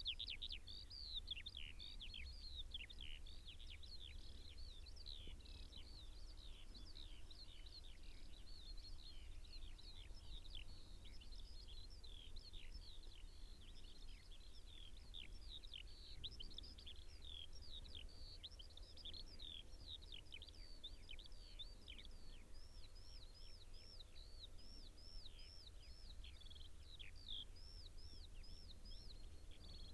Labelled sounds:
Eurasian Skylark (Alauda arvensis)
- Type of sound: song